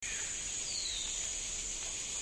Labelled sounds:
Wire-tailed Manakin (Pipra filicauda)
- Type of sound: call
- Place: Ecuador Sani lodge, Napo, Ecuador
- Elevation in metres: 200
- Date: 2006-11-30 9:00